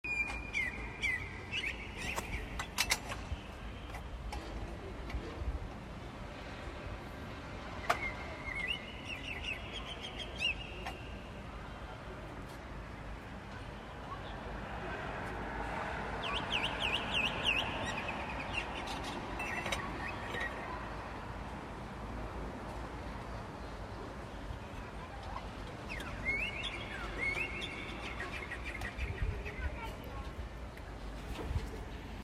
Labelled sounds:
Chinese Blackbird (Turdus mandarinus)
- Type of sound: song
- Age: adult
- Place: Shanghai, Shanghai, China
- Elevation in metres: 45
- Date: 2022-04-23 17:10